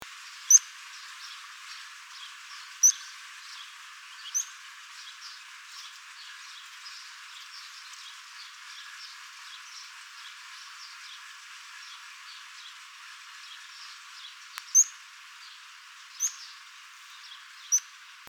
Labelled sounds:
Blue-throated Mountaingem (Lampornis clemenciae)
- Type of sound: call
- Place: Portal, Cochise Co., Arizona, United States
- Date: 2009-05-20 13:00